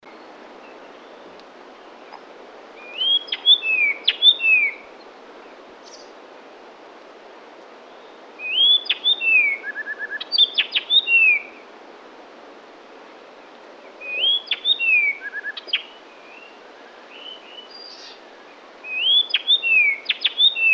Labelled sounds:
Mountain Yellow Warbler (Iduna similis)
- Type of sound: song
- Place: Aberdare Forest, Nyeri County, Kenya
- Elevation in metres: 2500
- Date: 1998-10-10 09:30